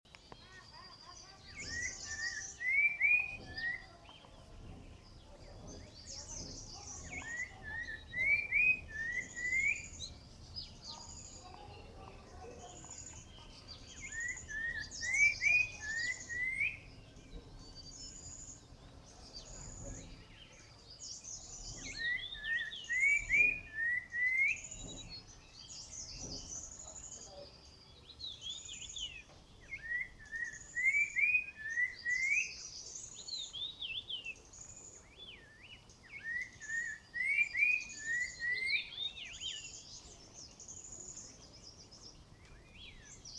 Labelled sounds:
Red-faced Liocichla (Liocichla phoenicea)
- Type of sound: song
- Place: Pemayangtse, West Sikkim, Sikkim, India
- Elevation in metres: 2000
- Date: 2016-04-07 07:42